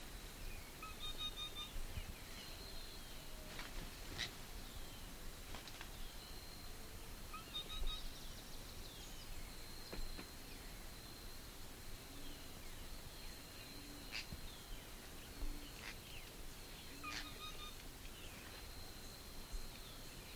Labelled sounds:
Inca Jay (Cyanocorax yncas)
- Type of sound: song
- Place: Ocaña, Agua de la Virgen, Cerro de la virgen, Norte de Santander, Colombia
- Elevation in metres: 1600
- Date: 2005-07-29 5:48
- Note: Apenas despertandose